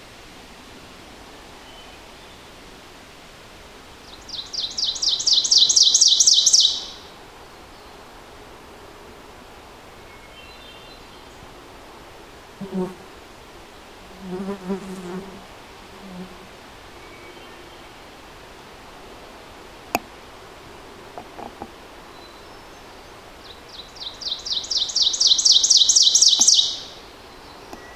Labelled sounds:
Ovenbird (Seiurus aurocapilla)
- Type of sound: song